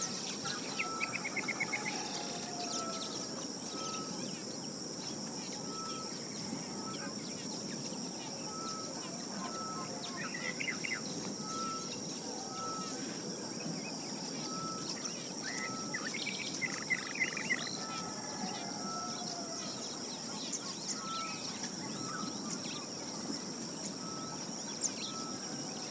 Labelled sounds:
Lesser Swamp Warbler (Acrocephalus gracilirostris)
- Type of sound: call